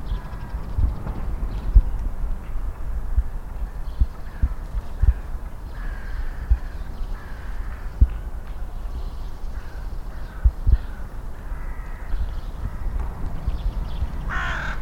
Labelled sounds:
Carrion Crow (Corvus corone)
- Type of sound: call